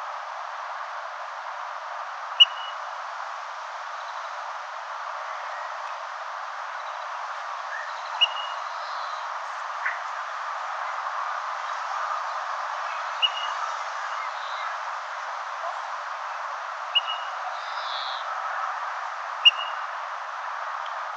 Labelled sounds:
Little Grebe (Tachybaptus ruficollis)